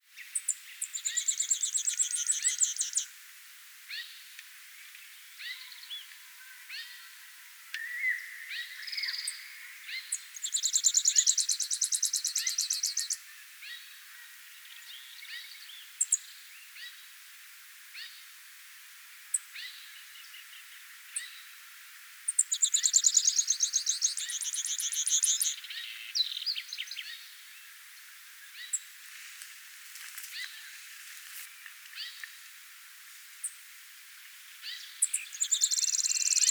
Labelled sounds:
Grassland Yellow Finch (Sicalis luteola)
- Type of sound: song
- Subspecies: luteiventris
- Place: Tranque Pitama, Chile
- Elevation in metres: 320
- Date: 2015-09-19 14:00